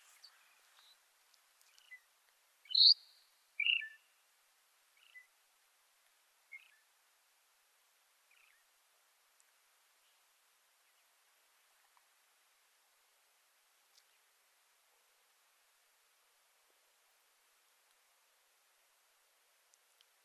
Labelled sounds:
Loggerhead Shrike (Lanius ludovicianus)
- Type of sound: song